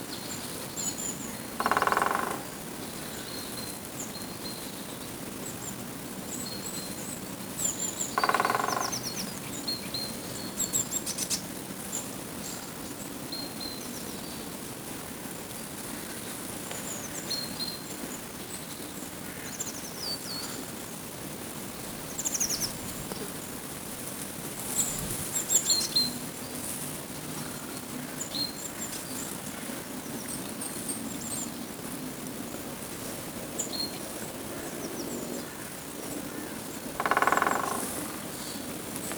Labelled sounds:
Great Spotted Woodpecker (Dendrocopos major)
- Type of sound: drumming